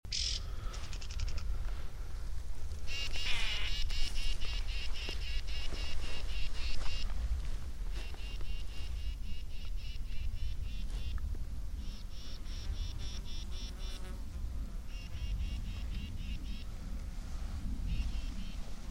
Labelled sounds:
Great Grey Shrike (Lanius excubitor)
- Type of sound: call
- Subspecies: algeriensis
- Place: Oued Jenna, Aousserd road, Morocco
- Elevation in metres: 280
- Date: 2017-03-11 09:00
- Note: Initially close to, but then flies off